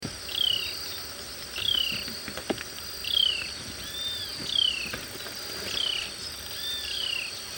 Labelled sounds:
Rufous-sided Crake (Laterallus melanophaius)
- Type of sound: call
- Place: Tanquã, Rio Piracicaba, Piracicaba, São Paulo, Brazil
- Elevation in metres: 460
- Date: 2014-01-05 10:30